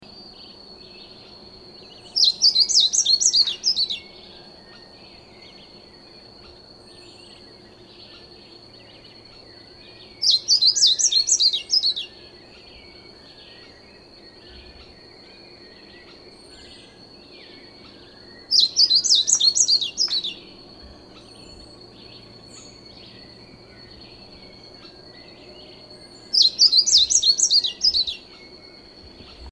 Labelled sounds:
Blackish-blue Seedeater (Amaurospiza moesta)
- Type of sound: song
- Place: Palmeira, Paraná, Brazil
- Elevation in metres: 900
- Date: 2021-01-08 19:30